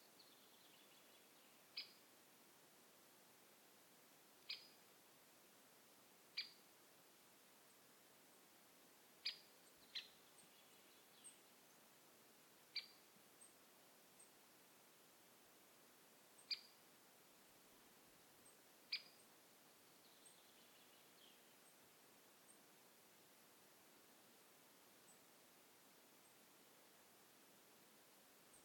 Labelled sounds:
Great Spotted Woodpecker (Dendrocopos major)
- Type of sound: call